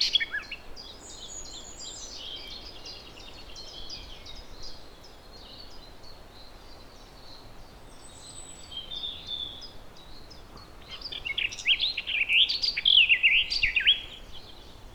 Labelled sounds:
Garden Warbler (Sylvia borin)
- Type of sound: song